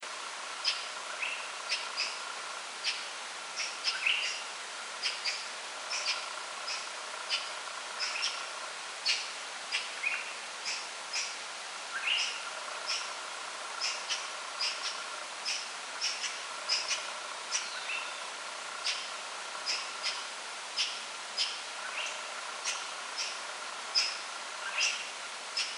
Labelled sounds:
Band-backed Wren (Campylorhynchus zonatus)
- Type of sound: call
- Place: Santuario Bosque de Niebla, Mexico
- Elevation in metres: 1400
- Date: 2017-04-28 11:34
- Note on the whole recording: Dos aves realizando el mismo reclamo